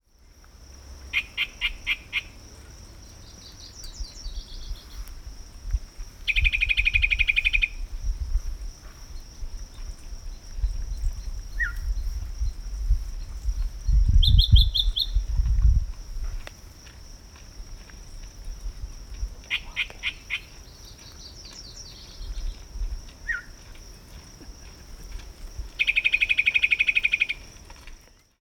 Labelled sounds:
Yellow-breasted Chat (Icteria virens)
- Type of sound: song
- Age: adult
- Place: Eldorado Springs, Boulder County, Colorado, United States
- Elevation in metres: 1900
- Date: 2021-06-23 7:21
- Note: natural vocalization from a dry bushy hillside